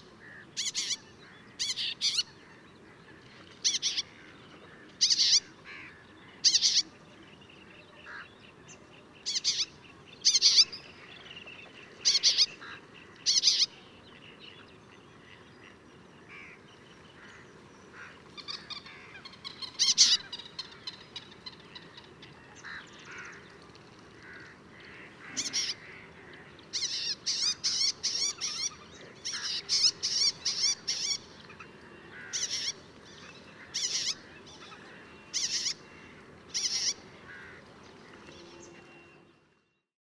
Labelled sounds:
Bay-backed Shrike (Lanius vittatus)
- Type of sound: call